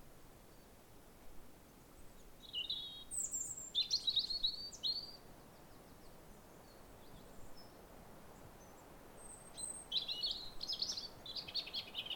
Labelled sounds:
European Robin (Erithacus rubecula)
- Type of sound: song